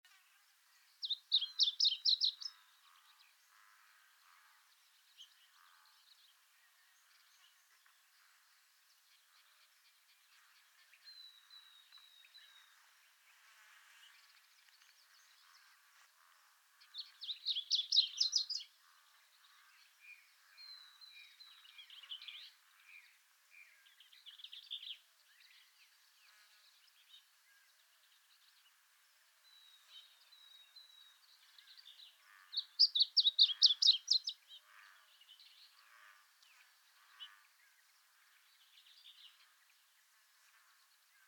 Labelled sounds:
Varied Bunting (Passerina versicolor)
- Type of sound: subsong
- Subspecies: dickeyae
- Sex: male
- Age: adult
- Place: San Bernardino National Wildlife Refuge, Cochise County, Arizona, United States
- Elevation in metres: 1100
- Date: 2023-06-24 07:33
- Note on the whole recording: female-plumaged bird, a one-year-old male I assume, singing subsong from interior perches in mesquites, some of them getting very faint toward the end of this section (off mic?); interval shortened at 2:40, singing from 1 m or lower while foraging in last-year's invasive weeds like Rumex, otherwise from 2 m up inside mesquites, another female-plumaged bird present nearby, this second section better than the first, especially 5:10 to 6:23; I used "adult" above because the alternative is juvenile, which it isn't, rather it is a sub-adult